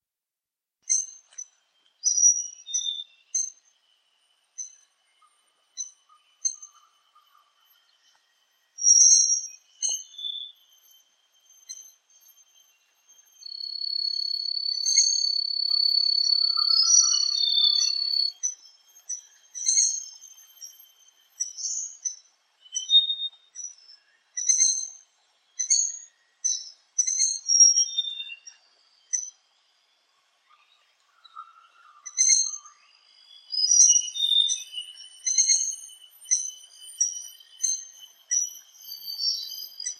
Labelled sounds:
Maroon Woodpecker (Blythipicus rubiginosus)
- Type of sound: call
- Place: Kalimantan; Barito Ulu, Indonesia